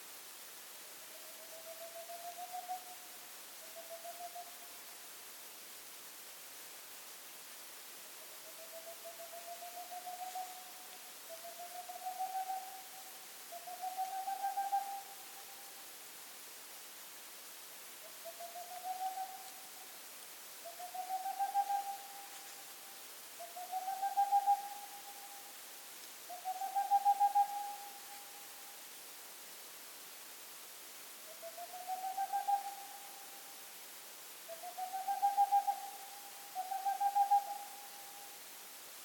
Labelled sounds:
Boreal Owl (Aegolius funereus)
- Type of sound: song